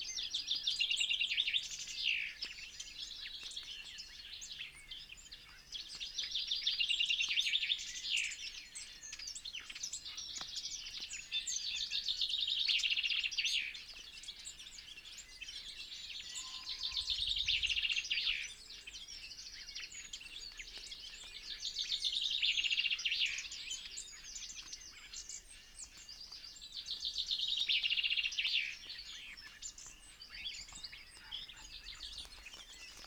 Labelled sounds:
Eurasian Blackcap (Sylvia atricapilla)
- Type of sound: song